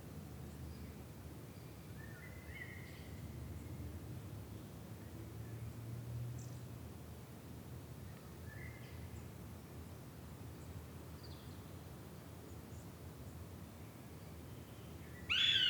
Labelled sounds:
Northern Goshawk (Accipiter gentilis)